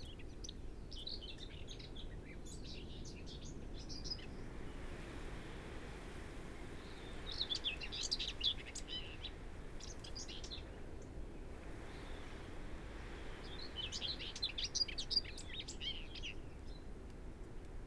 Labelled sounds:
Common Whitethroat (Curruca communis)